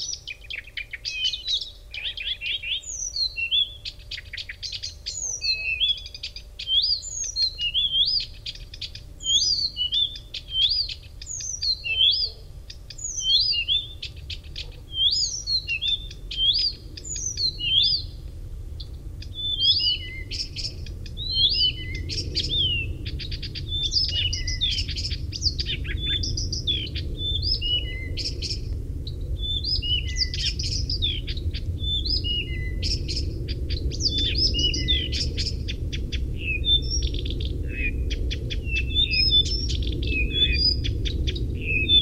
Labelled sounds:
Blyth's Reed Warbler (Acrocephalus dumetorum)